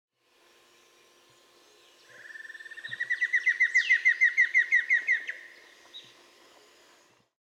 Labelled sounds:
Giant Antshrike (Batara cinerea)
- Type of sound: song
- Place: Santa Laura pass, Salta, Argentina
- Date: 2013-10-16 07:00